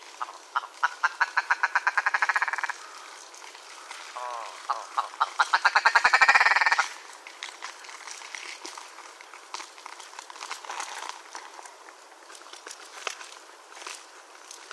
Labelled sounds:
Willow Ptarmigan (Lagopus lagopus)
- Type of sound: Lekking, display
- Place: TISNES, TROMSOE, Norway
- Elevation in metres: 0
- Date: 2014-03-02 07:00
- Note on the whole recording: 5-6 birds fighting and displaying on frozen snow surface, -2C and clear skies. Reindeer and Elk walking and browsing in between the birds, hoofs crunchin snow could be heard on the recordings this morning